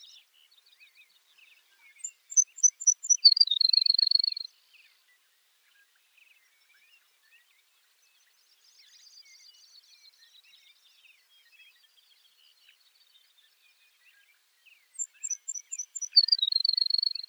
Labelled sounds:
Baird's Sparrow (Centronyx bairdii)
- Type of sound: song